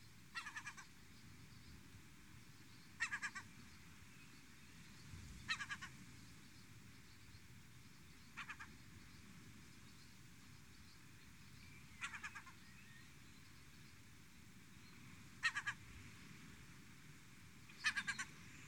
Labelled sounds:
European Herring Gull (Larus argentatus)
- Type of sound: call
- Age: adult
- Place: Ballycotton, Cork, County Cork, Ireland
- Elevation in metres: 0
- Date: 2020-06-18 09:30